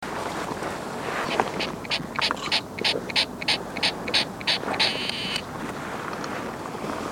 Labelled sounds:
Latham's Snipe (Gallinago hardwickii)
- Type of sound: song
- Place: Vaninskiy rayon, Khabarovsk Krai, Russian Federation
- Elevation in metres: 0
- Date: 2013-06-16 11:00